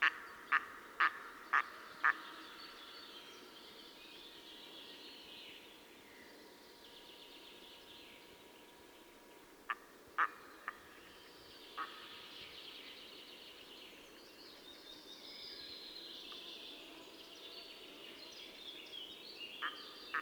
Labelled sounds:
Red-throated Loon (Gavia stellata)
- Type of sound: flight call